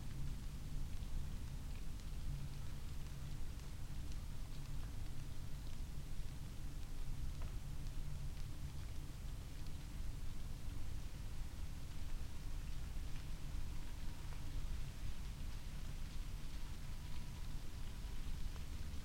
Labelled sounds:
Tawny Owl (Strix aluco)
- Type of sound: call